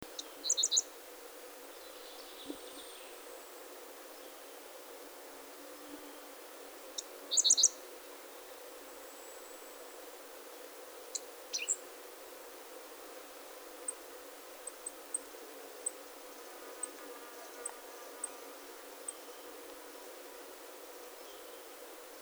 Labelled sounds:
Five-striped Sparrow (Amphispizopsis quinquestriata)
- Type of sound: song
- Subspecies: septentrionalis
- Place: California Gulch, Arizona, United States
- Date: 2009-05-06